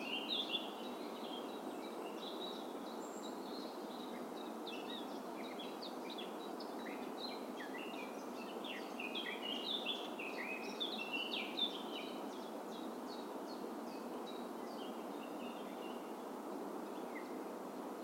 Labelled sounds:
Eurasian Blackcap (Sylvia atricapilla)
- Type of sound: song